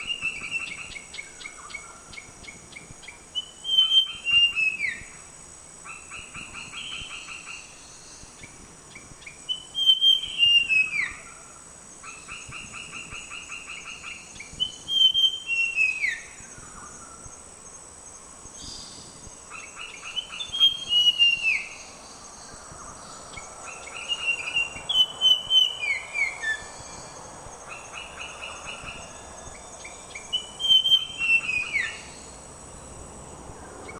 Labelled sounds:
Northern Fantail (Rhipidura rufiventris)